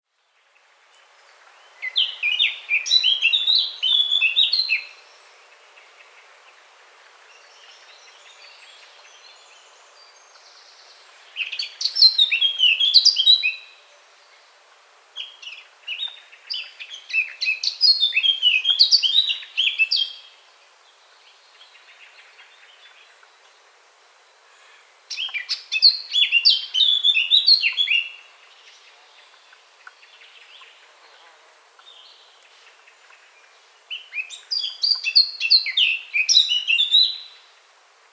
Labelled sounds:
Eurasian Blackcap (Sylvia atricapilla)
- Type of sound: song
- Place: Naturpark Stromberg-Heuchelberg, Baden-Württemberg, Germany
- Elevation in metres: 360
- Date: 2014-06-23